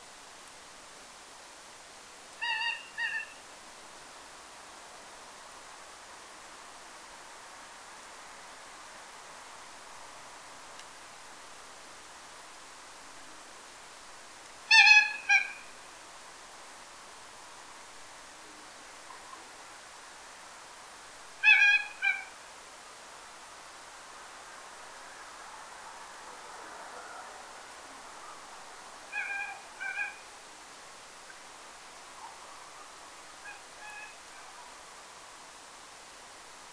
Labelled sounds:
Eurasian Coot (Fulica atra)
- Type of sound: flight call, nocturnal flight call
- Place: La Roche-sur-Yon, Vendée, Pays de la Loire, France
- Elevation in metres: 60
- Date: 2021-04-04 22:02
- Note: SM4; Editing: Noise Reduction Pre-Amp: 26 dB; Gain: 16 dB; High pass filter: 1 kHz